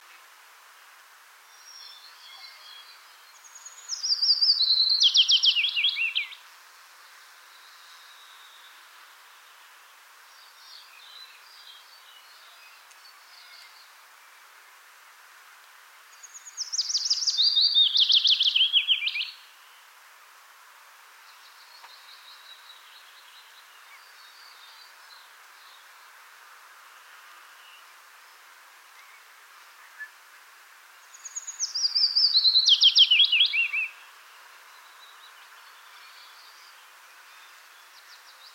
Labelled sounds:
Willow Warbler (Phylloscopus trochilus)
- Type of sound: song
- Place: Straumsbukta SNI, Norway
- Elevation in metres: 10
- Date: 2019-05-27 17:00
- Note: Zoom F4 Telinga MK2 in our garden at 69N